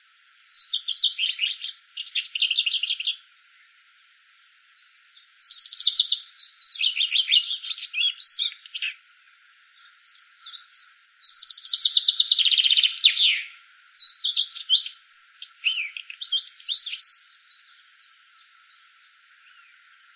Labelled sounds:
Common Redstart (Phoenicurus phoenicurus)